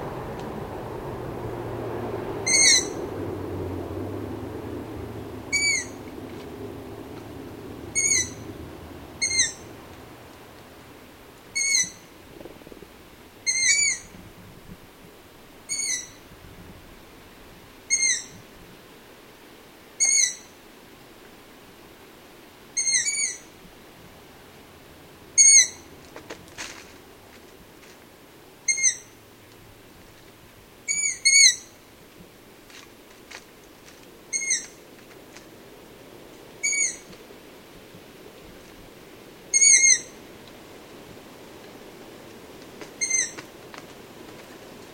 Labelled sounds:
Long-eared Owl (Asio otus)
- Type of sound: begging call